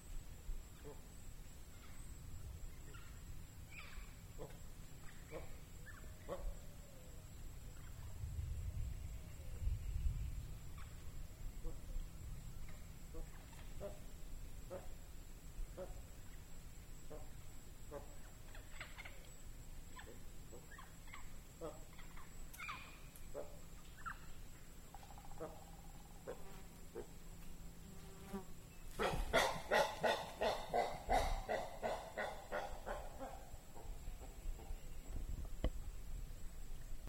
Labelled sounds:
Bare-throated Tiger Heron (Tigrisoma mexicanum)
- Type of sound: call